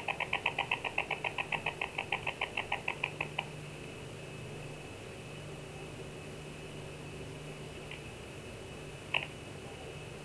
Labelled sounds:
Poecilimon martinae
- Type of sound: calling song